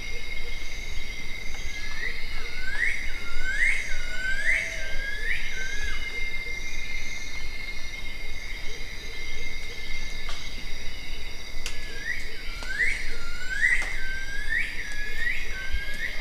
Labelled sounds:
Northern Barred Woodcreeper (Dendrocolaptes sanctithomae)
- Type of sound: song